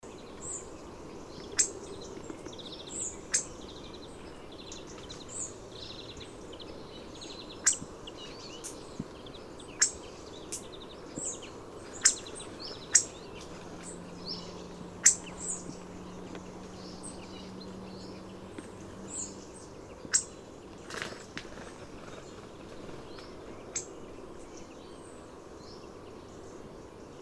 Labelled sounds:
Hawfinch (Coccothraustes coccothraustes)
- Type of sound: call
- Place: Riera de Pierola, L'Anoia, Catalunya, Spain
- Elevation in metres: 320
- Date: 2017-11-05 08:30